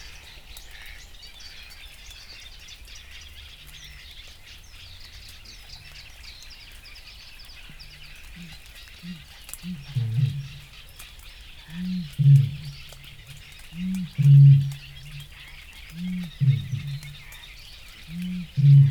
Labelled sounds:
Eurasian Bittern (Botaurus stellaris)
- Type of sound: song